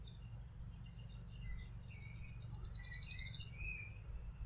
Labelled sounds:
Wood Warbler (Phylloscopus sibilatrix)
- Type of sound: song
- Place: Bornholm (near Allinge), Bornholm, Capital Region of Denmark, Denmark
- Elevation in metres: 70
- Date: 2021-05-24 14:30